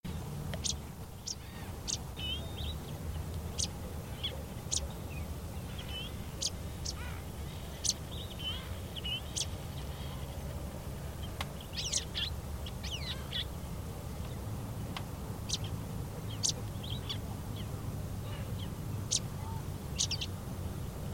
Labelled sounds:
African Pipit (Anthus cinnamomeus)
- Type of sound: call
- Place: Grahamstown, Western District, Eastern Cape, South Africa
- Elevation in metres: 650
- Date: 2016-04-19 15:00